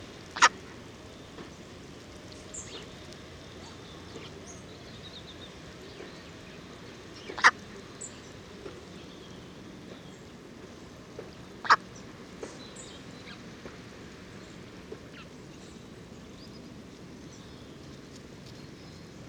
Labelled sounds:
Brant Goose (Branta bernicla)
- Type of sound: alarm call, call, flight call, single bird flying off
- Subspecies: bernicla
- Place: Lège-Cap-Ferret, Gironde, Nouvelle-Aquitaine, France
- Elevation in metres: 10
- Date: 2019-10-23 09:00